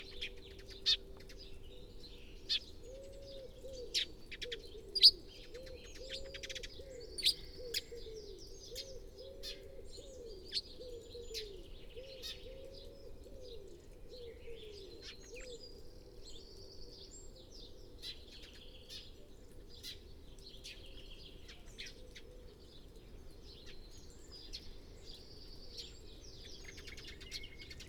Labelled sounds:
Eurasian Tree Sparrow (Passer montanus)
- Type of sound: call
- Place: Ryedale District (near Helperthorpe), North Yorkshire, England, United Kingdom
- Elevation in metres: 80
- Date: 2016-04-24 05:46